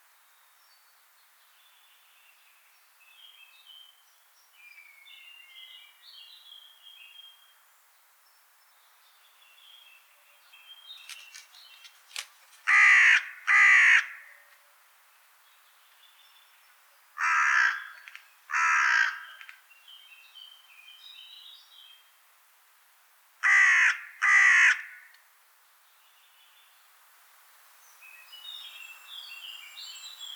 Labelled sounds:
Carrion Crow (Corvus corone)
- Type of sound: call